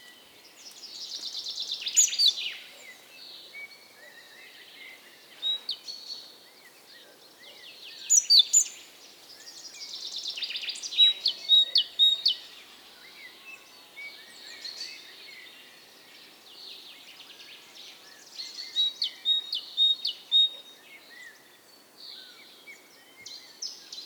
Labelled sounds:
Great Tit (Parus major)